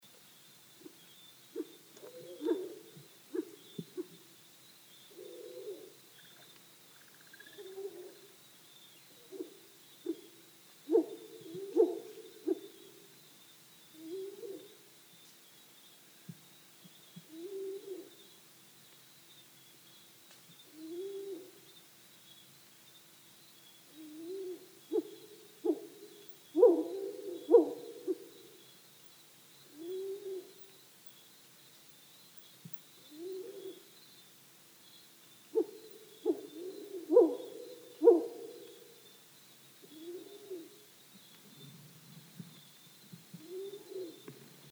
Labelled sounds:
Mottled Owl (Strix virgata)
- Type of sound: call, song
- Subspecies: squamulata
- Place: Pichilingue Road, Sinaloa, Mexico
- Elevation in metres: 200
- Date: 2019-04-18 05:45